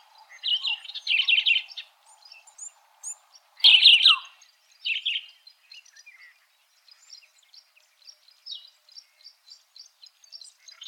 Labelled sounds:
Yellow-throated Bush Sparrow (Gymnoris superciliaris)
- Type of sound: call